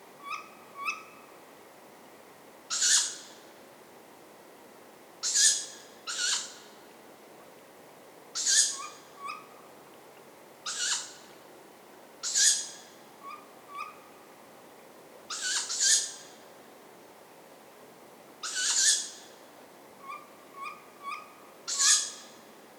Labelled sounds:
Tawny Owl (Strix aluco)